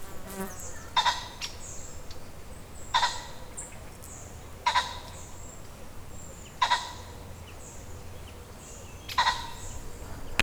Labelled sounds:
Common Pheasant (Phasianus colchicus)
- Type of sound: call